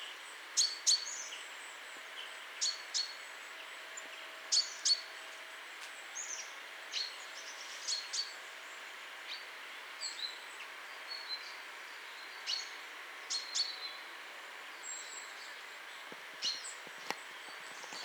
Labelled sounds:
European Crested Tit (Lophophanes cristatus)
- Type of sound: call, call like yellow-browed warbler
- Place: Lège-Cap-Ferret, Gironde, Nouvelle-Aquitaine, France
- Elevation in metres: 10
- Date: 2018-10-17 08:30